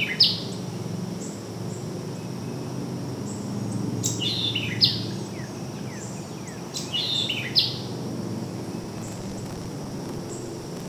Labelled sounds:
White-eyed Vireo (Vireo griseus)
- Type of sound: song